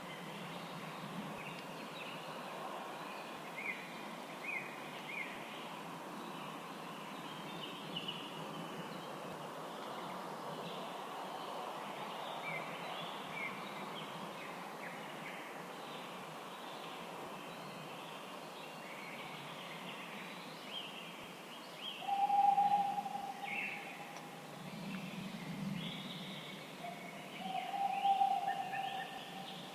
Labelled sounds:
Tawny Owl (Strix aluco)
- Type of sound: song